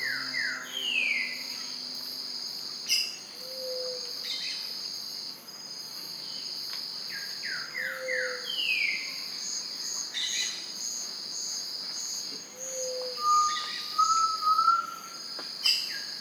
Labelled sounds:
Undulated Tinamou (Crypturellus undulatus)
- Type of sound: song